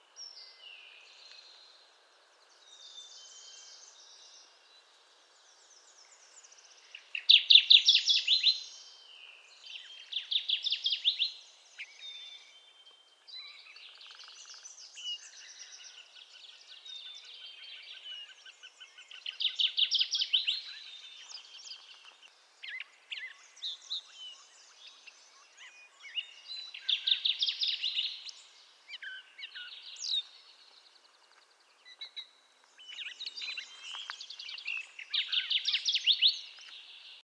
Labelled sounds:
Kirtland's Warbler (Setophaga kirtlandii)
- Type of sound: song